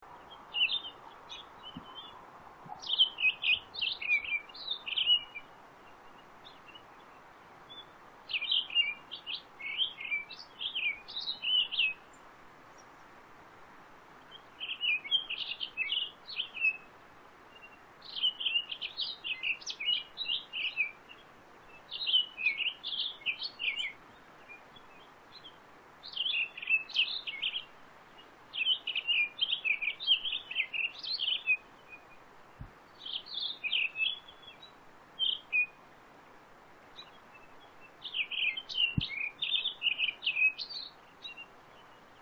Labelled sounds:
Townsend's Solitaire (Myadestes townsendi)
- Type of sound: song
- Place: Ridgway State Park, Ouray County, Colorado, United States
- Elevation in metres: 2000
- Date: 2016-10-29 09:49